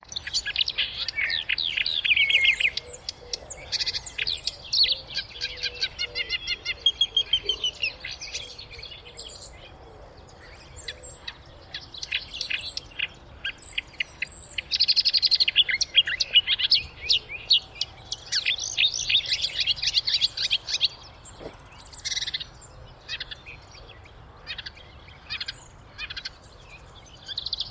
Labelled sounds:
Marsh Warbler (Acrocephalus palustris)
- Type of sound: song
- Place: Berlin, Berlin, Germany
- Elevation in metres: 70
- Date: 2005-06-15 00:00